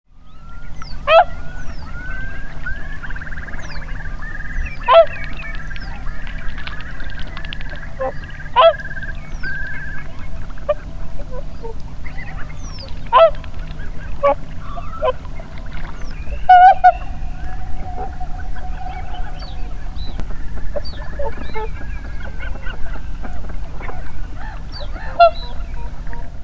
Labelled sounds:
Whooper Swan (Cygnus cygnus)
- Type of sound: call
- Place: Kantele, Pukkila, Finland
- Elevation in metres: 50
- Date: 1985-05-08